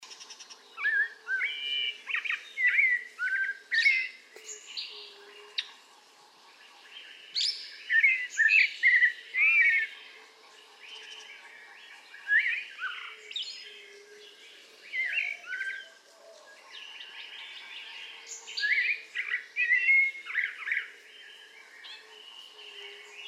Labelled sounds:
Rufous-backed Thrush (Turdus rufopalliatus)
- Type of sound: song
- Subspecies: rufopalliatus
- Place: Arroyo La Aduana, Álamos, Sonora, Mexico
- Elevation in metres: 500
- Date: 2018-07-23 06:14